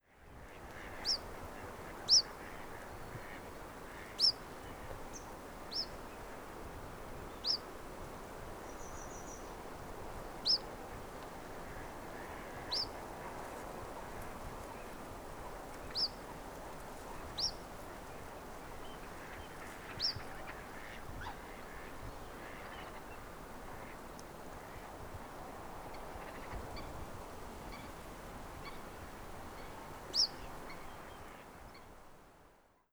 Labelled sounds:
Common Chiffchaff (Phylloscopus collybita)
- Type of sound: call
- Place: Tierra de La Bañeza (near Santa Cristina del Páramo), León, Castilla y León, Spain
- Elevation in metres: 800
- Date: 2023-12-01 12:20